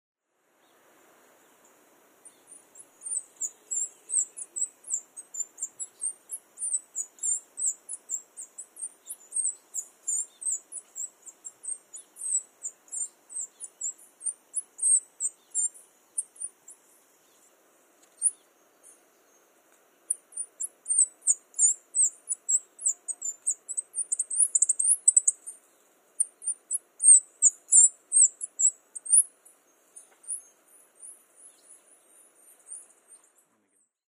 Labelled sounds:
Golden-winged Sparrow (Arremon schlegeli)
- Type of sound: song
- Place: Manaure, Cesar, Colombia
- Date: 2021-11-12 16:30